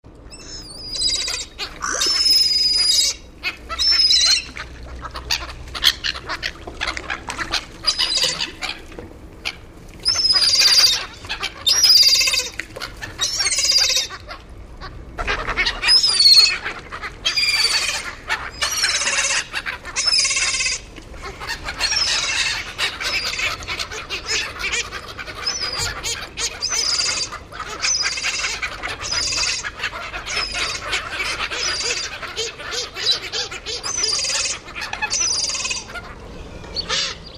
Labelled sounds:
Common Gull (Larus canus)
- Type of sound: call
- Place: Iseo, Provincia di Brescia, Lombardia, Italy
- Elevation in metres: 180
- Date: 2016-02-01 10:30